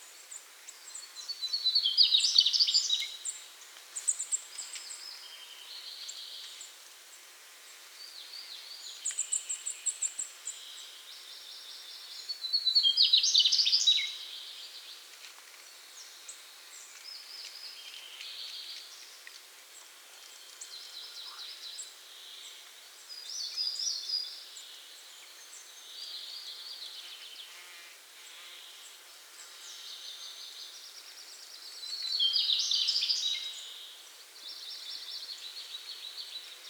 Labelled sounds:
Mugimaki Flycatcher (Ficedula mugimaki)
- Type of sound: song